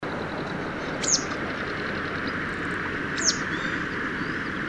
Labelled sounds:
Citrine Wagtail (Motacilla citreola)
- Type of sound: flight call
- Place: Lappeenranta, Lappeenranta, South Karelia, Finland
- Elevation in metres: 50
- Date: 2016-05-28 18:00
- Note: Suspected hybrid male (citreola x flava) with very black lores, and darker pattern in the head (more than usually in 2cy males in spring). Flight call is interesting. First call is harsher-close to some southern or eastern Yellow Wagtails and second is more typical and wheezing call